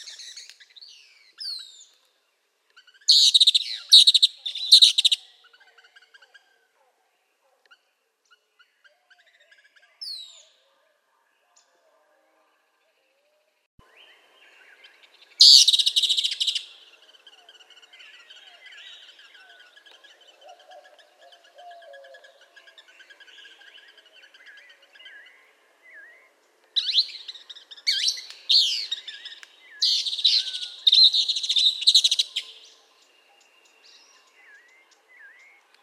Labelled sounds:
Thick-billed Kingbird (Tyrannus crassirostris)
- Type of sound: call